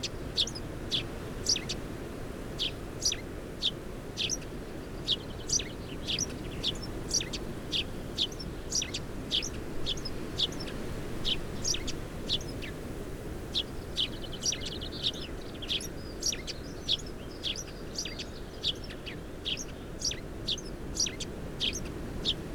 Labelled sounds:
Eurasian Tree Sparrow (Passer montanus)
- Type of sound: song